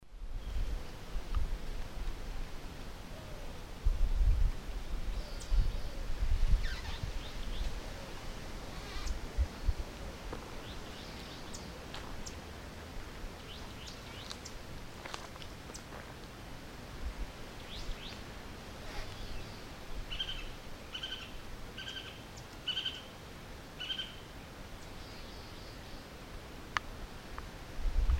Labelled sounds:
Green-breasted Mango (Anthracothorax prevostii)
- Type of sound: call
- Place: Marble Hill Farms, Jose Santos Guardiola, Bay Islands (Roatán), Honduras
- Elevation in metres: 20
- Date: 2014-06-09 06:30